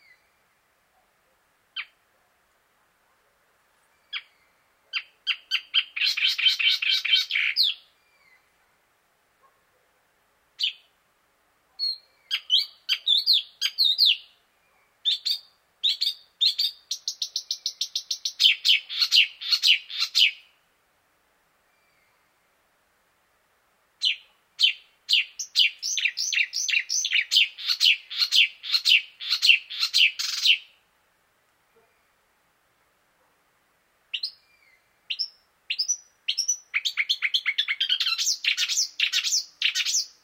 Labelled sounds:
Marsh Warbler (Acrocephalus palustris)
- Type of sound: song